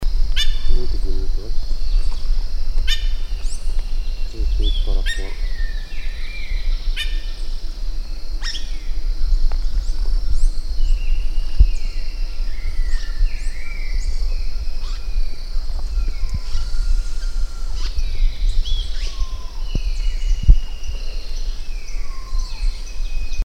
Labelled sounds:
Bald Parrot (Pyrilia aurantiocephala)
- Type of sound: call
- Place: Pousada Rio Azul, PA, Brazil
- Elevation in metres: 240
- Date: 2007-08-03 07:50
- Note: A lone individual, perched atop a leafless tree